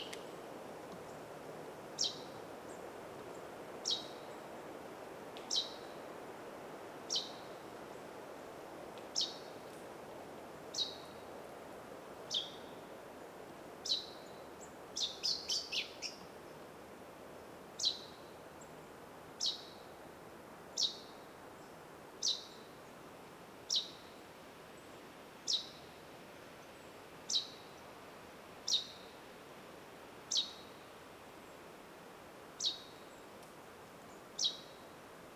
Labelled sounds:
Common Chaffinch (Fringilla coelebs)